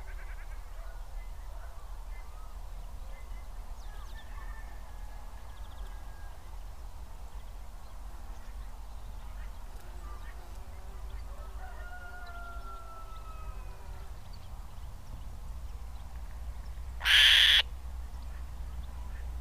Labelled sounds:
Black-winged Kite (Elanus caeruleus)